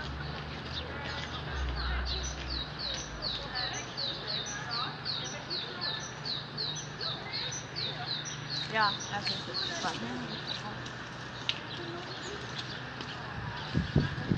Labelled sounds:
Great Tit (Parus major)
- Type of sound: song